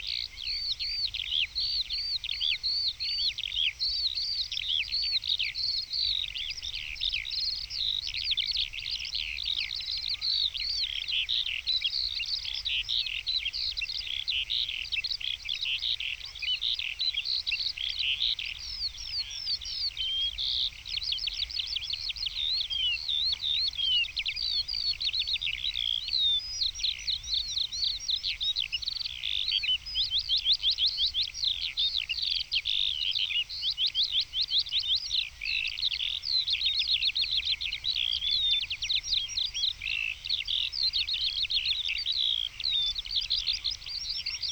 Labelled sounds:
Eurasian Skylark (Alauda arvensis)
- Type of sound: song